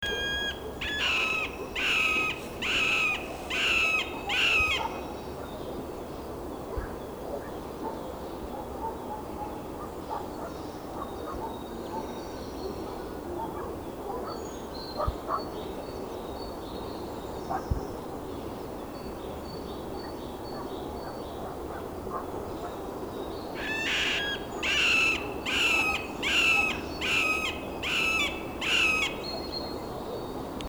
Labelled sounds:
Middle Spotted Woodpecker (Dendrocoptes medius)
- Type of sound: song
- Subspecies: medius
- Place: Normafa, Buda Hills, Budapest, Hungary
- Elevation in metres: 400
- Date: 2011-02-08
- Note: A territorial male advertising his presence